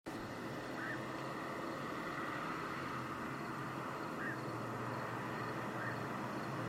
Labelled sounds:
Black-crowned Night Heron (Nycticorax nycticorax)
- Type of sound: nocturnal flight call
- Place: Arrondissement de Langon (near Mongauzy), Gironde, Nouvelle-Aquitaine, France
- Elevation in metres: 40
- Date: 2023-04-19 21:30